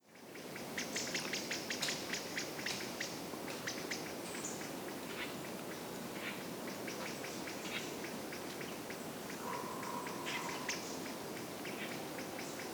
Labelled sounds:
Common Blackbird (Turdus merula)
- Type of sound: call
- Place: Naharkhoran trail, Gorgan, Golestan Province, Iran
- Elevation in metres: 950
- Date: 2019-11-23 16:30